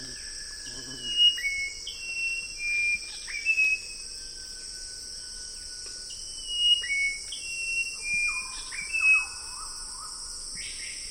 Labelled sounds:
Rusty Mouse-warbler (Origma murina)
- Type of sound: song
- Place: Kota Waisai, Kabupaten Raja Ampat, Papua Barat, Indonesia
- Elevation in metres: 30
- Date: 2017-09-05 10:30